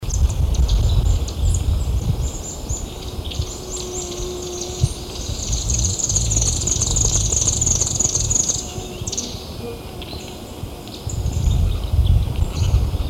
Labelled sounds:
Equatorial Greytail (Xenerpestes singularis)
- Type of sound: song
- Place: Morona-Santiago: w-slope Cord. de Cutucú, Ecuador
- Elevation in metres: 1360
- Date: 2002-08-24 11:00